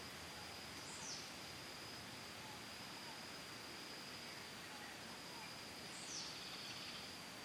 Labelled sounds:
Blue-black Grassquit (Volatinia jacarina)
- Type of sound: call
- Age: adult
- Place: Caturaí-Goiás Rio dos peixes, Brazil
- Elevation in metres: 700
- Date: 2023-05-07 8:39
- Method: in the hand